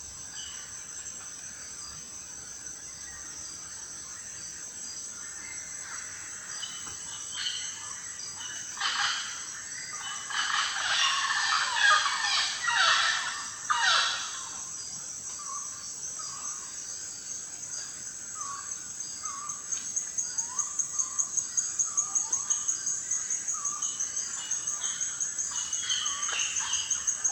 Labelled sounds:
Southern Mealy Amazon (Amazona farinosa)
- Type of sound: song